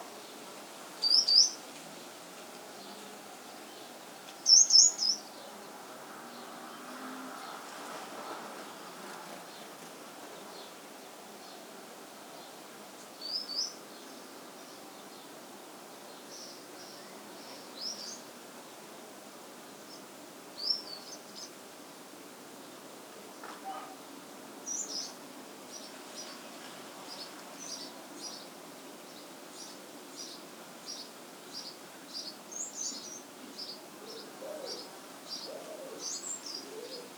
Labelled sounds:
Coal Tit (Periparus ater)
- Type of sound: call
- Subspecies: britannicus
- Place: Knott End-on-Sea, Fylde, Lancashire, England, United Kingdom
- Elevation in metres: 0
- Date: 2020-06-14 09:40